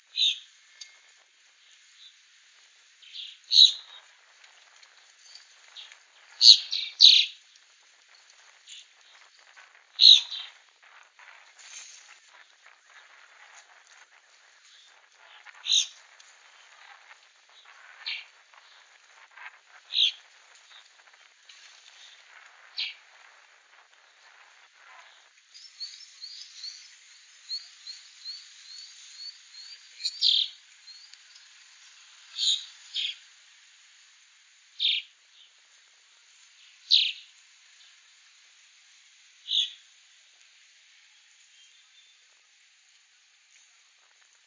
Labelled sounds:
Grey-breasted Martin (Progne chalybea)
- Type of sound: song
- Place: San Vicente Malecon (near San Vicente), San Vicente, Manabí, Ecuador
- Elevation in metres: 10
- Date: 2021-09-13 17:26